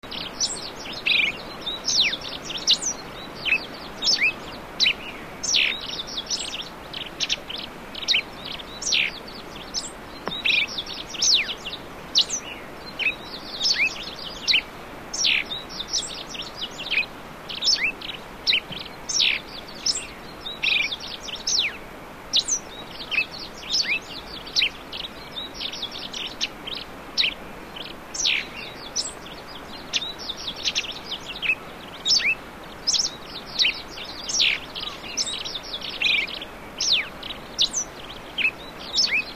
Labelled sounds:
Black-and-chestnut Warbling Finch (Poospiza whitii)
- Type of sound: song
- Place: Chuquisaca: 7 km N Sopachuy, Bolivia
- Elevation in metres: 2300
- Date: 1995-03-25